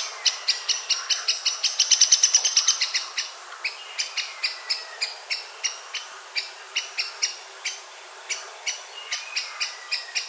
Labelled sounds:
Downy Woodpecker (Dryobates pubescens)